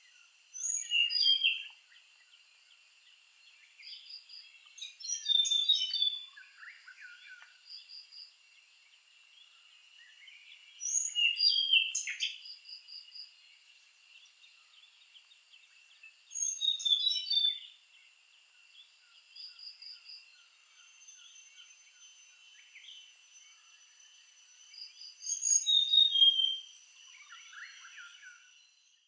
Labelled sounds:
Hainan Blue Flycatcher (Cyornis hainanus)
- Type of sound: song